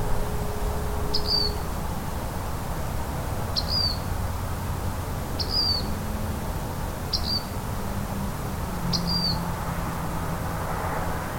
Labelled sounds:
Rock Wren (Salpinctes obsoletus)
- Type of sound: call